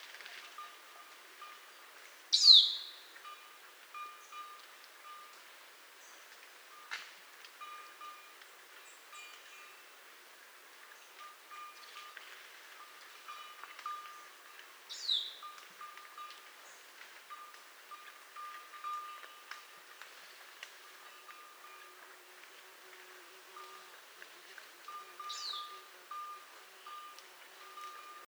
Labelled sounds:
Hooded Grosbeak (Hesperiphona abeillei)
- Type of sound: call